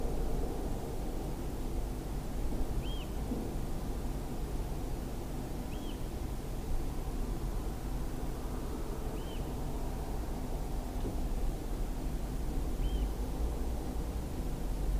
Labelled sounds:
Eurasian Oystercatcher (Haematopus ostralegus)
- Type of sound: call
- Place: Hobro, Mariagerfjord Municipality, North Denmark Region, Denmark
- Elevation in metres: 20
- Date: 2022-08-09 03:31